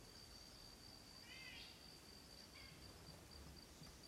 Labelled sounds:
Grey-eyed Bulbul (Iole propinqua)
- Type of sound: call
- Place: XTBG, Xishuangbanna, Yunnan, China
- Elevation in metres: 600
- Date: 2021-12-09 17:39